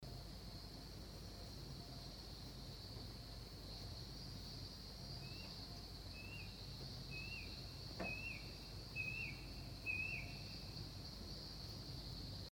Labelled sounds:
Brush Cuckoo (Cacomantis variolosus)
- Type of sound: song
- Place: Beecher, Gladstone Regional, Queensland, Australia
- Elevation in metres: 30
- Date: 2020-01-16 02:15